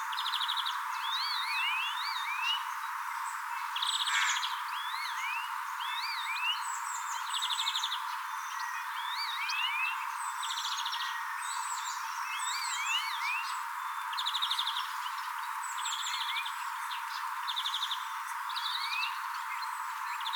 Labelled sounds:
European Greenfinch (Chloris chloris)